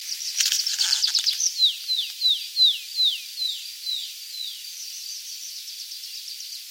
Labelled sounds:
Tree Pipit (Anthus trivialis)
- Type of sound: song
- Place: Laviron, Doubs, Franche-Comté, France
- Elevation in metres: 800
- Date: 2015-06-06 12:00
- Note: high pass filter, Vogel startet Singflug wiederholt von einem Baum